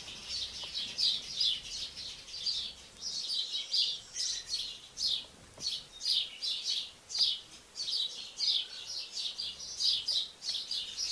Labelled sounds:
House Sparrow (Passer domesticus)